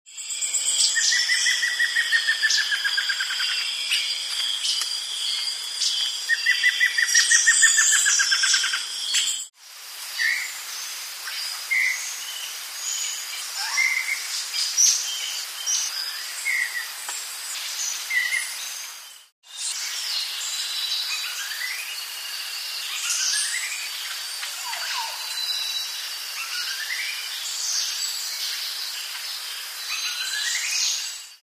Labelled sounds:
Plain Antvireo (Dysithamnus mentalis)
- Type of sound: call, song
- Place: Rancho Naturalista, Costa Rica
- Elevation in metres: 950
- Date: 2016-09-22 06:30